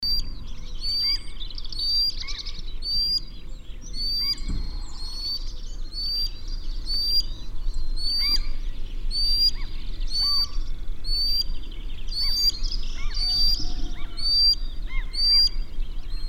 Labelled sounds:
Common Sandpiper (Actitis hypoleucos)
- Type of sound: call, song
- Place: Dervaig, Argyll and Bute, Scotland, United Kingdom
- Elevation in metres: 0
- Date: 2008-04-21 07:22